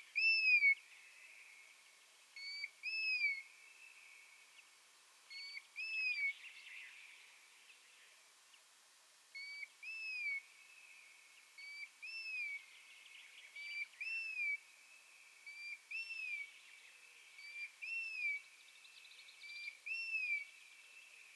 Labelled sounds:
European Golden Plover (Pluvialis apricaria)